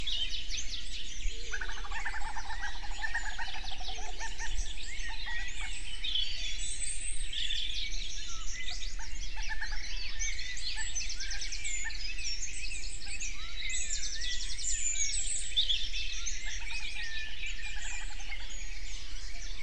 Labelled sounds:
Common Cuckoo (Cuculus canorus)
- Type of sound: call, song
- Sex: male, uncertain
- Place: Bishops Wood, near Chipnall, Shropshire/Staffordshire, England, United Kingdom
- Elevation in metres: 140
- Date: 2022-06-10 04:00
- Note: Unusual song/call variant from interaction between two cuckoos - one sex unknown (presumed male) and a second male